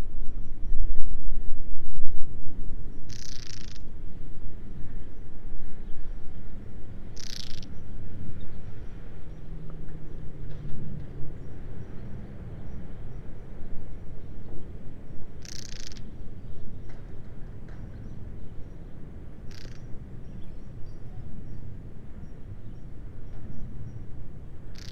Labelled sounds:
Mistle Thrush (Turdus viscivorus)
- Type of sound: call